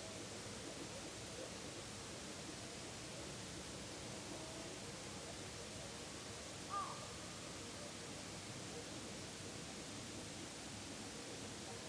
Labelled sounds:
Eurasian Bittern (Botaurus stellaris)
- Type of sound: nocturnal flight call